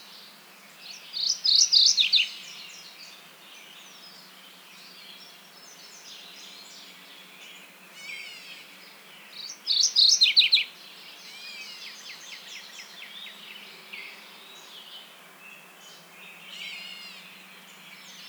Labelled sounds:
Mourning Warbler (Geothlypis philadelphia)